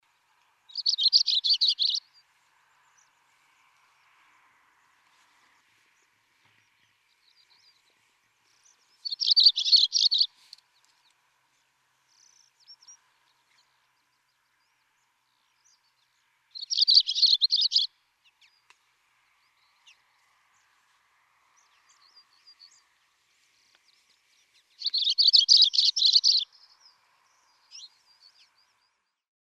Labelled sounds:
Przevalski's Finch (Urocynchramus pylzowi)
- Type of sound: song
- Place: Mountains SW of Koko Nor, Qinghai, China
- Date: 2019-07-10 07:00